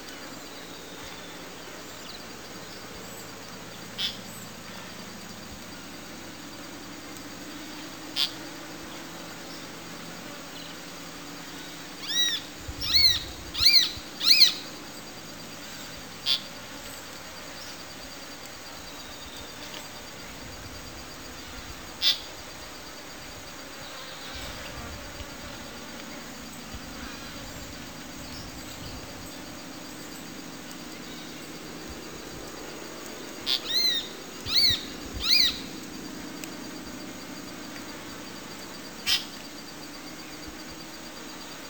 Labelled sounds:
Masked Tityra (Tityra semifasciata)
- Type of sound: call